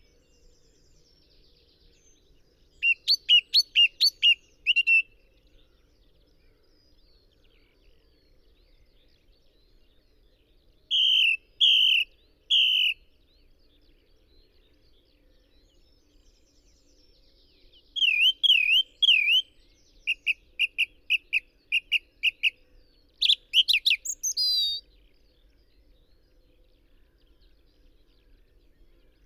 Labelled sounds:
Song Thrush (Turdus philomelos)
- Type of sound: song